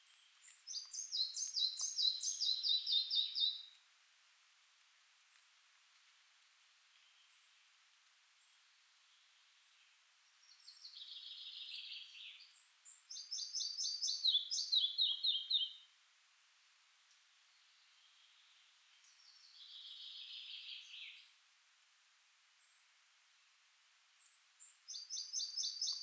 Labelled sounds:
Red-breasted Flycatcher (Ficedula parva)
- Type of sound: song
- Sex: male
- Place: Bieszczadzki NP, Lesko County, Podkarpackie Voivodeship, Poland
- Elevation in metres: 950
- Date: 2020-05-19 11:50
- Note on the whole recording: beech forest